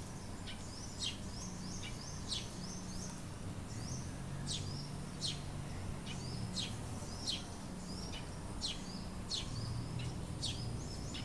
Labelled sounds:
Eurasian Tree Sparrow (Passer montanus)